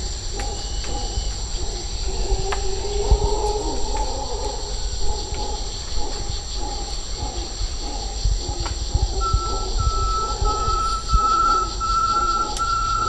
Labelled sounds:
Great Tinamou (Tinamus major)
- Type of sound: song